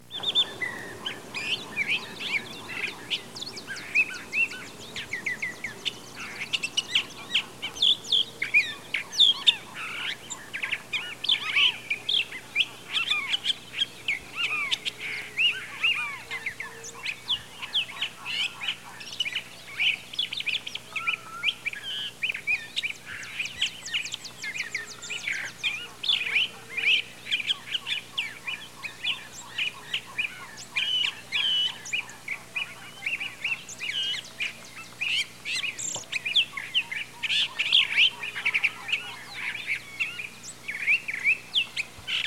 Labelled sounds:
Long-billed Thrasher (Toxostoma longirostre)
- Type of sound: song
- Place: El Salto area, San Luis Potosí, Mexico
- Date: 2000-06-07 08:00
- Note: ID certainty 100%. (Archiv. tape 104 side B track 44 seq. A)